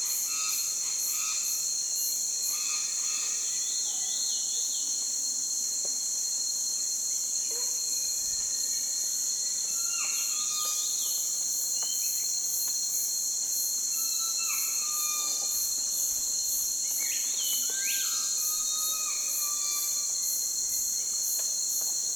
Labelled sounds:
Blue-crowned Racket-tail (Prioniturus discurus)
- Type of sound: call